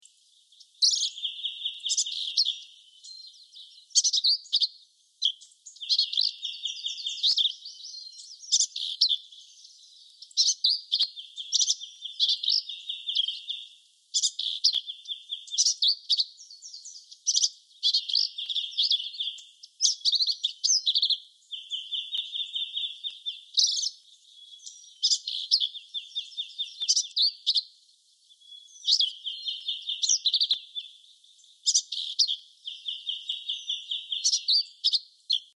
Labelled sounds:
Black-capped Vireo (Vireo atricapilla)
- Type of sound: song
- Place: Canyon Creek, Austin, TX, United States
- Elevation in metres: 287
- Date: 2010-09-04 09:00